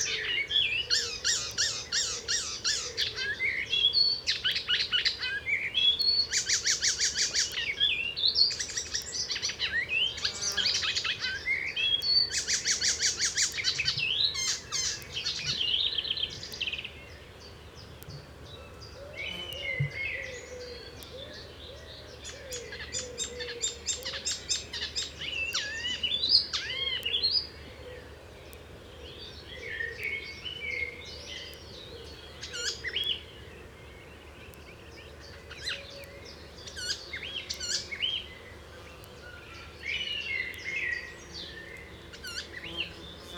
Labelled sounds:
Icterine Warbler (Hippolais icterina)
- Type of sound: song